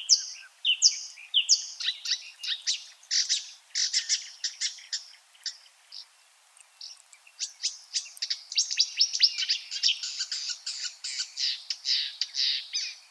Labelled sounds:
Marsh Warbler (Acrocephalus palustris)
- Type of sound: song